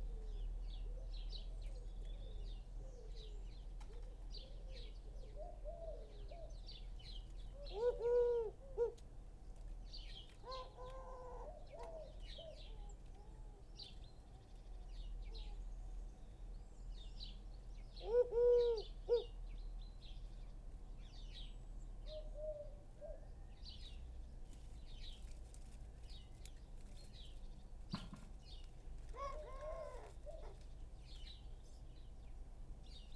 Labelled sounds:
Eurasian Collared Dove (Streptopelia decaocto)